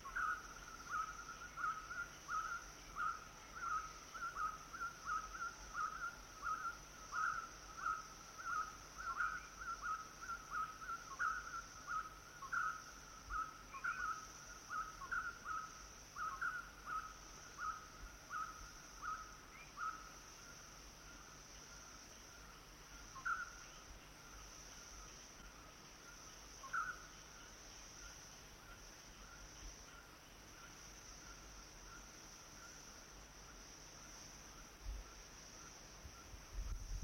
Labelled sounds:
Yellow-fronted Barbet (Psilopogon flavifrons)
- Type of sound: song